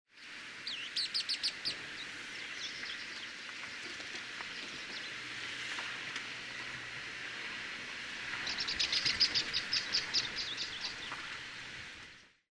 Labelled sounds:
Drakensberg Rockjumper (Chaetops aurantius)
- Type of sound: call
- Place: Sani Pass road, Kwazulu-Natal, South Africa
- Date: 2014-10-28 11:00